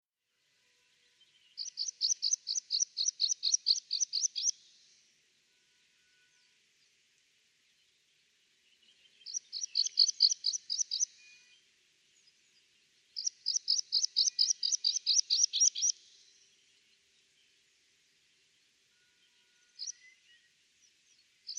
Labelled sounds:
Meadow Pipit (Anthus pratensis)
- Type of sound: song
- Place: Lauwersmeer, Groningen, Netherlands
- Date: 2007-05-18 06:25
- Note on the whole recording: First song from the ground, then starting display flight